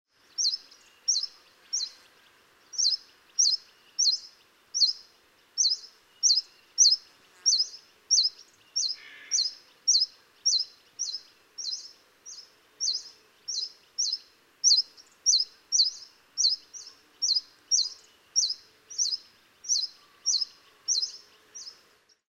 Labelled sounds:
Hume's Leaf Warbler (Phylloscopus humei)
- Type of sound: call
- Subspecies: mandellii
- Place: Dongxia forest reserve, NE of Xining, Qinghai, China
- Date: 2019-07-05 13:00